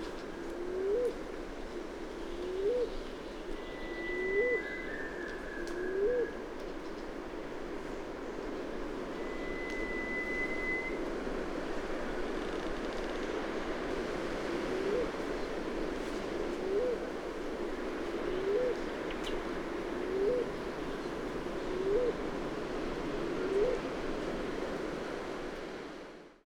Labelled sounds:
Malagasy Turtle Dove (Nesoenas picturatus)
- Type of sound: song